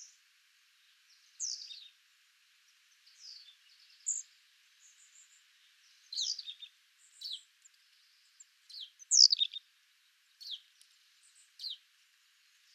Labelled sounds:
Mexican Chickadee (Poecile sclateri)